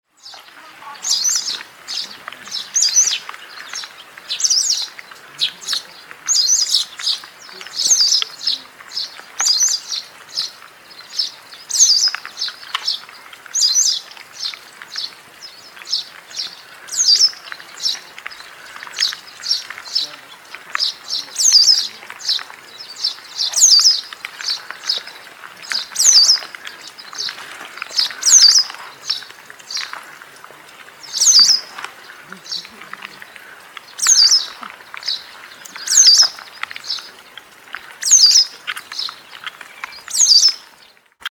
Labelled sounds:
White Wagtail (Motacilla alba)
- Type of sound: alarm call
- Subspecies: lugens
- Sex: female
- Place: Esso, Bystrinsky District, Kamchatka Krai, Russian Federation
- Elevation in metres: 480
- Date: 2019-06-21 10:00
- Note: House within the village Esso, nest appears to be under the roof. The female waiting with food for the juv., calling because I watched here